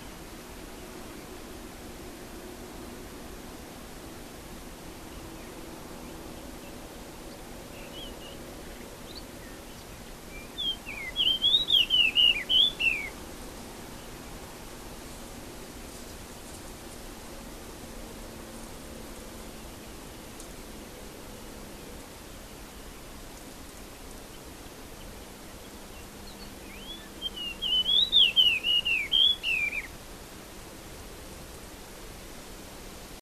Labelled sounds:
Kikuyu White-eye (Zosterops kikuyuensis)
- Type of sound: song